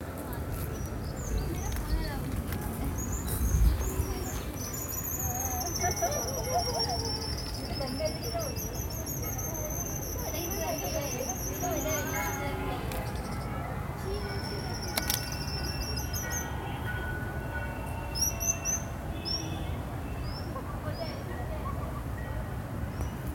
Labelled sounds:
Plumbeous Water Redstart (Phoenicurus fuliginosus)
- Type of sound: flight call, song
- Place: Nainital, Nainital, Uttarakhand, India
- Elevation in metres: 1900
- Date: 2016-10-15 17:00
- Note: Two females fighting over territory. They were chasing each other all over the place, calling